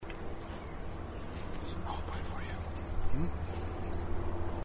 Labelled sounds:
Sapphire-bellied Hummingbird (Chrysuronia lilliae)
- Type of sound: call
- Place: Isla Salamanca NNP, Sitionuevo, Magdalena, Colombia
- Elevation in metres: 0
- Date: 2013-06-27 08:00